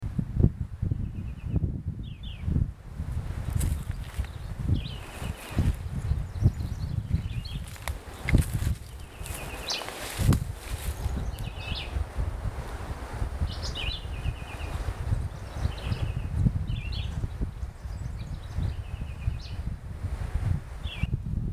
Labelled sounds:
Red-eyed Vireo (Vireo olivaceus)
- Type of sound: song
- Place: South Llano River State Park, Junction, Kimble, Texas, United States
- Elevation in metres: 550
- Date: 2017-05-01 09:00
- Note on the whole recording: This bird sang a long time in the middle canopy of tall trees, about 40' off ground. I suspect a Vireo specie. Maybe Red-eyed. Habitat is deciduous forest with open space and near a river